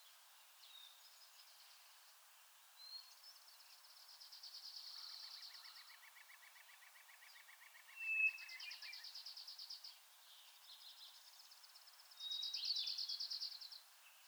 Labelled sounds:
Hermit Thrush (Catharus guttatus)
- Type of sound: song